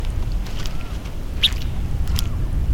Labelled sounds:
Madagascar Plover (Charadrius thoracicus)
- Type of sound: alarm call
- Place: Hotel Le Paradisier, Toliara, Madagascar
- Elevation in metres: 0
- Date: 2013-11-16 11:30
- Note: Several of this species seen on tidal flat at low tide with other waders (Sanderling, Common Ringed Plover, Whimbrel). Not vocal. Only uttered this brief alarm call during 10 minutes of recording